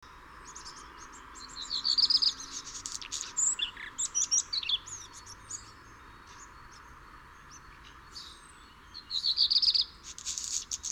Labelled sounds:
Black Redstart (Phoenicurus ochruros)
- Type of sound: song
- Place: Porvoo, Porvoo, Uusimaa, Finland
- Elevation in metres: 20
- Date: 2001-04-25 06:00
- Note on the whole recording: This is the hybrid P. ochruros X phoenicurus which was discussed in: Lindholm A 2001. Apparent hybrid redstarts in Finland resembling Black Redstart of eastern subspecies phoenicuroides. British Birds 94(11): 542-545